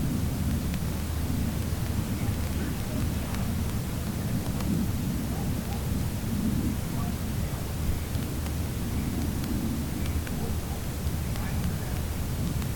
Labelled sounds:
Great Horned Owl (Bubo virginianus)
- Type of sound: call